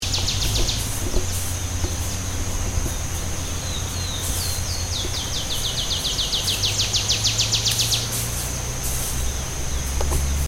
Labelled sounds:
Buff-rumped Warbler (Myiothlypis fulvicauda)
- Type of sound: song
- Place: Guaduas, Cundinamarca, Colombia
- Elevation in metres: 1300
- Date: 2017-04-11 16:00